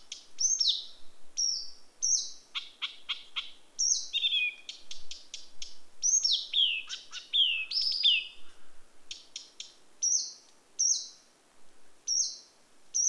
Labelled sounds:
Blyth's Reed Warbler (Acrocephalus dumetorum)